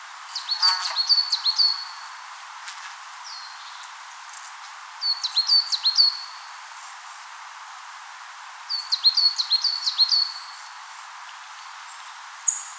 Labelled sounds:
Coal Tit (Periparus ater)
- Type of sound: song
- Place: Baikal Ringing Station, Tankhoy, Irkutsk, Russian Federation
- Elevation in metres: 440
- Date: 2018-05-30 15:12